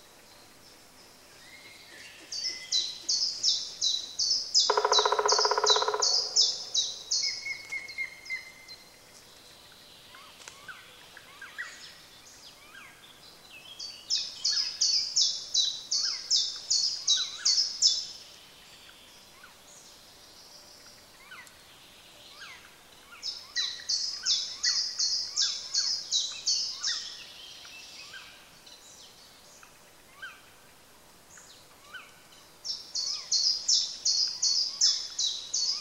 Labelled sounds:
Black Woodpecker (Dryocopus martius)